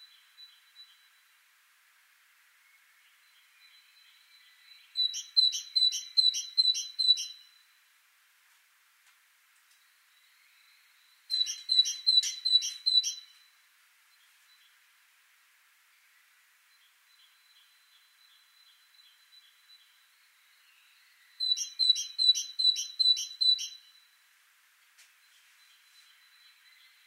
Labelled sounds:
Great Tit (Parus major)
- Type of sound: song